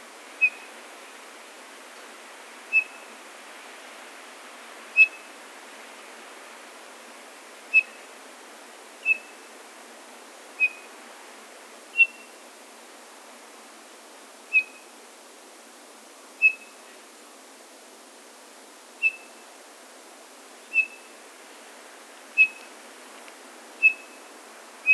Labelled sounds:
Townsend's Solitaire (Myadestes townsendi)
- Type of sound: call